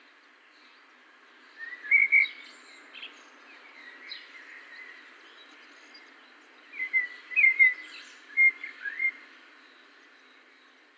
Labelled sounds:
Common Blackbird (Turdus merula)